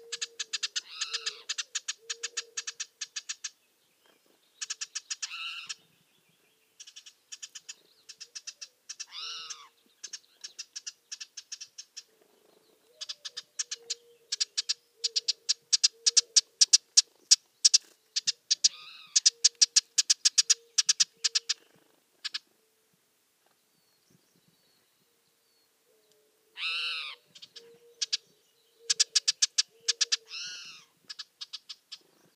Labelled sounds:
Ruby-crowned Kinglet (Corthylio calendula)
- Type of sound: call